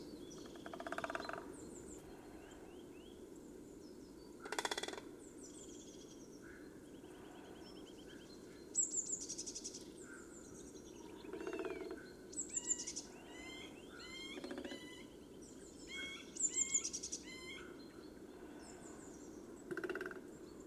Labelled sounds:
Great Spotted Woodpecker (Dendrocopos major)
- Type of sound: drumming
- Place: Raizeux, Yvelines, Île-de-France, France
- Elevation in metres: 130
- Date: 2021-02-14 08:00